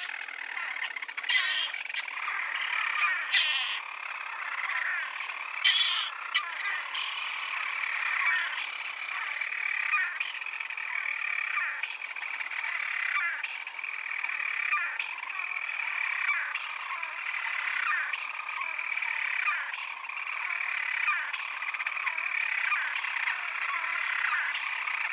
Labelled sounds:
European Storm Petrel (Hydrobates pelagicus)
- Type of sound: song